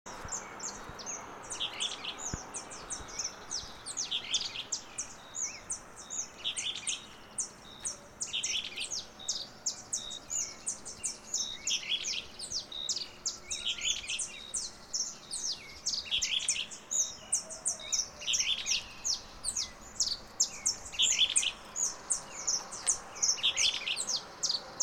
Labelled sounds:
Large Elaenia (Elaenia spectabilis)
- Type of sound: call, dawn song
- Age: adult
- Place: Foz do Iguaçu, Foz do Iguaçu, Paraná, Brazil
- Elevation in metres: 180
- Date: 2020-09-25 05:41